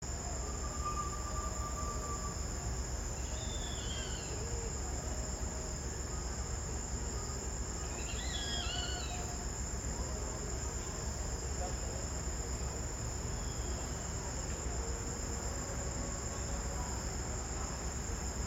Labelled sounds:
West Indian Whistling Duck (Dendrocygna arborea)
- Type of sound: flight call
- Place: Puerto Plata, Dominican Republic
- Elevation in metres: 60
- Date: 2015-01-21 18:00